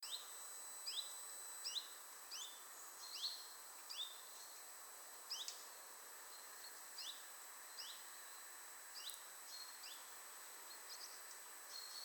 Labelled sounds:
Common Chiffchaff (Phylloscopus collybita)
- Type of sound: call
- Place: Hov, Uppsala, Uppsala län, Sweden
- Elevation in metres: 30
- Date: 2019-09-25 07:00
- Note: CC calls in mixed forest, mostly pine, aspen and birch, bordering small-scale agricultural landscape